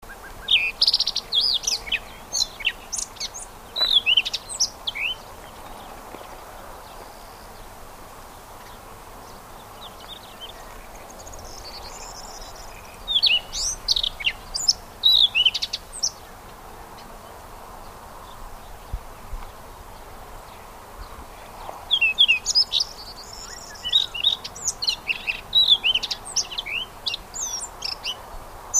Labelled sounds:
Rufous-tailed Scrub Robin (Cercotrichas galactotes)
- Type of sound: song
- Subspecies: familiaris
- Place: Tasburun, Iğdır Province, Turkey
- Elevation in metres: 850
- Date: 2013-06-28 10:00